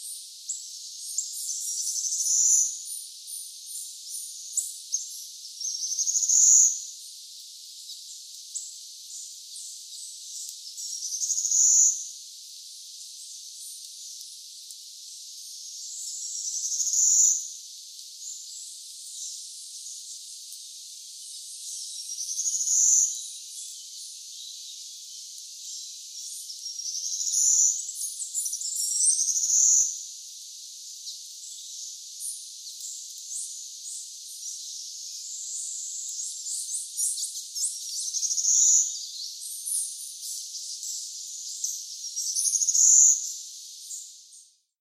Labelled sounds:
Choco Warbler (Myiothlypis chlorophrys)
- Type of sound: song